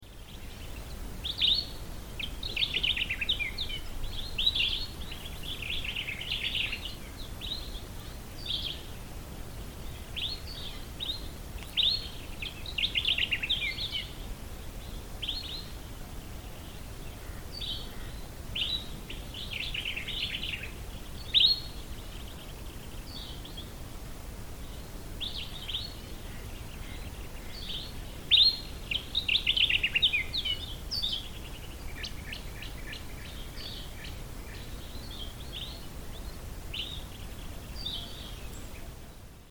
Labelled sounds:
Sombre Greenbul (Andropadus importunus)
- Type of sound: song
- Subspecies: oleaginus
- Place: Inhaca island, Mozambique
- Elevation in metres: 10
- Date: 2010-08-08 07:45